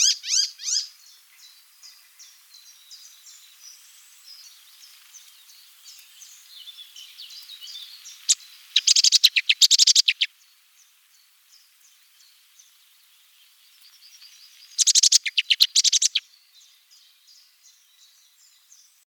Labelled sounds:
Icterine Warbler (Hippolais icterina)
- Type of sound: song